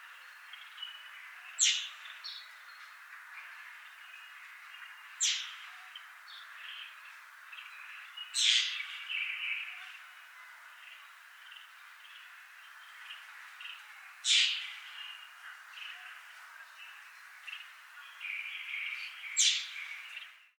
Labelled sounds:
Red-billed Starling (Spodiopsar sericeus)
- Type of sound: call